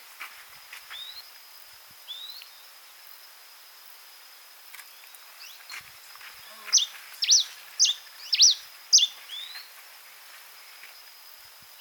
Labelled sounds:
Grey Pileated Finch (Coryphospingus pileatus)
- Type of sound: call
- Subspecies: pileatus
- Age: adult
- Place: Araripe National Forest, Crato, Ceará State, Brazil
- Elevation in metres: 900
- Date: 2022-03-20 08:00
- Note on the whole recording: Calls from a single individual